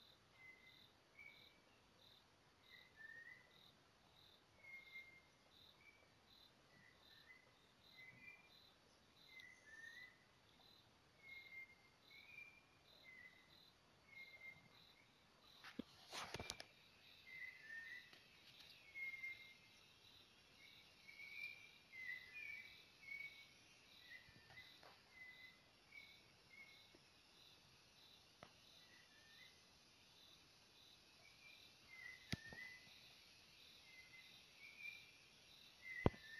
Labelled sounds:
Yellow-backed Oriole (Icterus chrysater)
- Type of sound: song